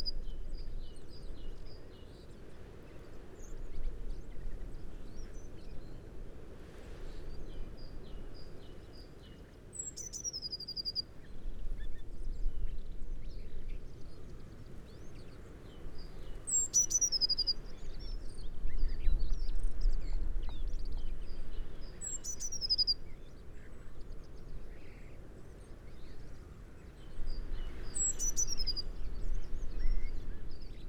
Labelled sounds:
Eurasian Blue Tit (Cyanistes caeruleus)
- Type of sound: call